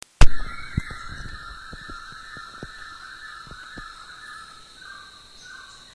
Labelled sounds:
Gorgeted Wood Quail (Odontophorus strophium)
- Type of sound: song
- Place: Honduras Alto, El Carmen, Serrania de los Yariguies, Colombia
- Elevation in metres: 1600